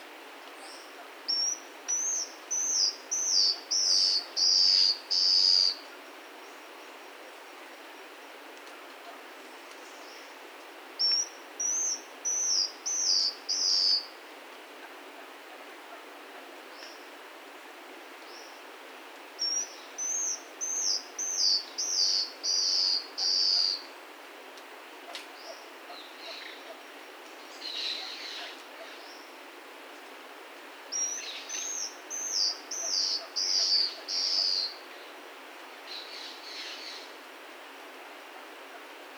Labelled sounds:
Scaled Antbird (Drymophila squamata)
- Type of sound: song